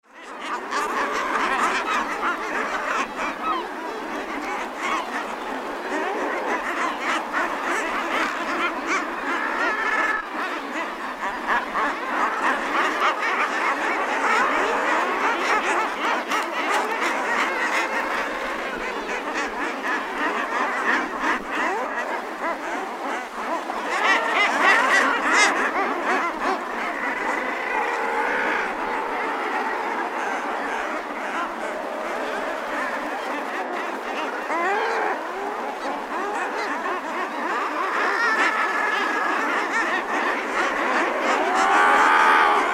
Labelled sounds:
Common Murre (Uria aalge)
- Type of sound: call
- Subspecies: aalge
- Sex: female, male
- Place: Hornøya, Vardø, Varanger, Finnmark, Norway
- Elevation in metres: 30
- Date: 2016-04-02 16:17
- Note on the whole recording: Season start, the birds have arrived to the colony, sittling on the cliffs. The ah-ah-ah- sound is dominating